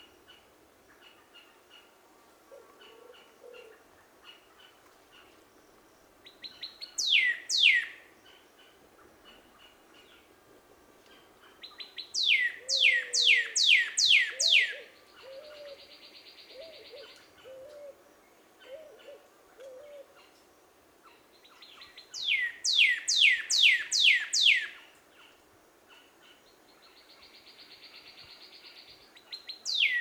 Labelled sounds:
Northern Cardinal (Cardinalis cardinalis)
- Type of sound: song